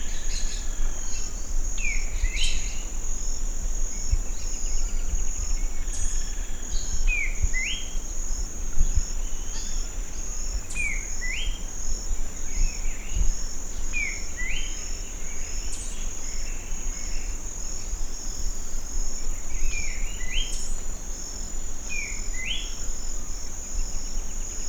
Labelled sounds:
Varzea Schiffornis (Schiffornis major)
- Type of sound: song